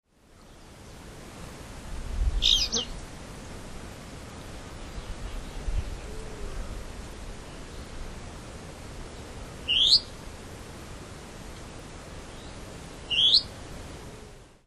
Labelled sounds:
Micronesian Myzomela (Myzomela rubratra)
- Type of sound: call
- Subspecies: asuncionis
- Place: Guguan, Micronesia
- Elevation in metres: 200
- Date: 2010-05-18 00:00